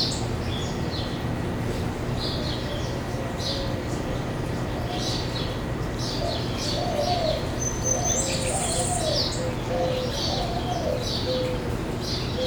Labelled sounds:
Plain Pigeon (Patagioenas inornata)
- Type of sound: song